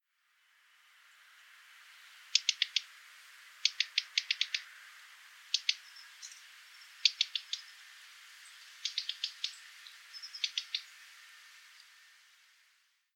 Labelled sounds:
Common Redstart (Phoenicurus phoenicurus)
- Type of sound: alarm call
- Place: Maasvlakte Rotterdam, Rotterdam, Zuid-Holland, Netherlands
- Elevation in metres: 10
- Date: 2016-09-18 08:30